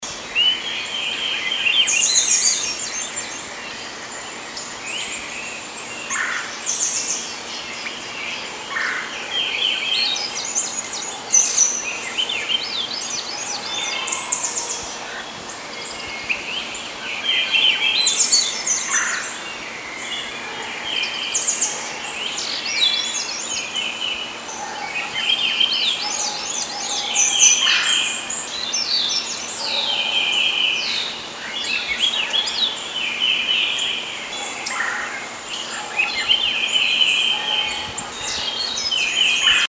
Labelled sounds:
Swainson's Thrush (Catharus ustulatus)
- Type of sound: song
- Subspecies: appalachiensis
- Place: Knoxville, Tennessee, United States
- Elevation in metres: 100
- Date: 2012-04-30